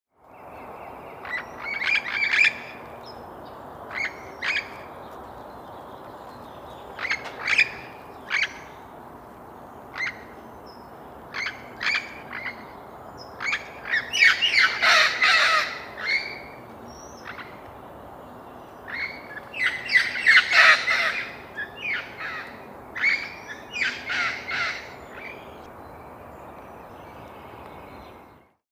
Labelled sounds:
Red-crowned Amazon (Amazona viridigenalis)
- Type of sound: call, flight call
- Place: Eagle Rock neighborhood, Los Angeles, Los Angeles County, California, United States
- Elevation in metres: 180
- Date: 2015-05-02 07:27
- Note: I had several sightings of the flocks of Red-crowned Parrots (Amazons) in the neighborhood, I did see these birds, flight at end of recording